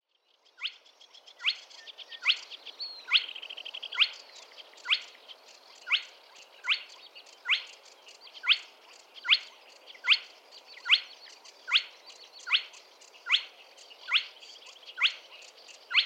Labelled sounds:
Spotted Crake (Porzana porzana)
- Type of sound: song
- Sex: male
- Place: Angarnsjöängen, Vallentuna Municipality, Stockholms län, Sweden
- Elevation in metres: 10
- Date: 2022-05-19 23:00
- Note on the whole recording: Male displaying on breeding territory